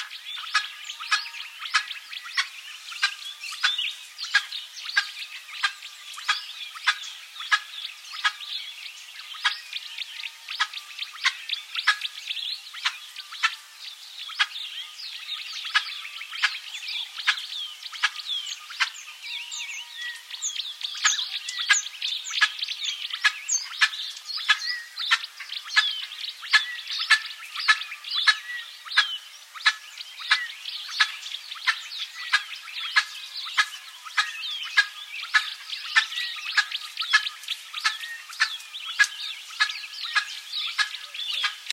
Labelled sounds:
Red-necked Spurfowl (Pternistis afer)
- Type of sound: call